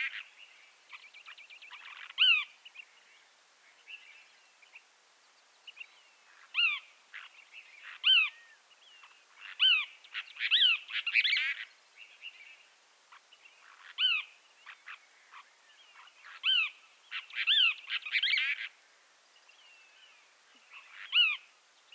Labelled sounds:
Cassin's Kingbird (Tyrannus vociferans)